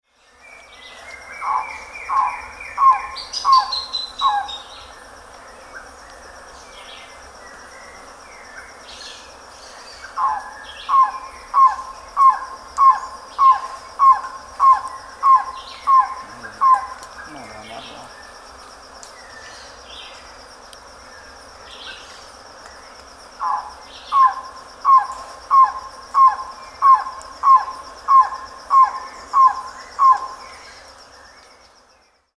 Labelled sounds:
Pearly-breasted Cuckoo (Coccyzus euleri)
- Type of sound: canto
- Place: Neopelma Spot, Brazil
- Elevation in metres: 920
- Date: 2020-01-25 15:05